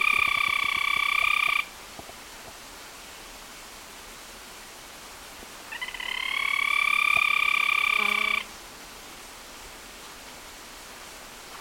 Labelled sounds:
Spillmann's Tapaculo (Scytalopus spillmanni)
- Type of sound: song
- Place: Below Hotel Termales de Ruiz, Colombia
- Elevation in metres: 3400
- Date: 2016-02-02 10:00